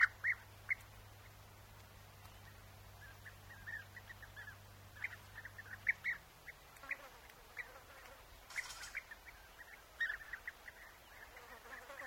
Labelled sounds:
European Bee-eater (Merops apiaster)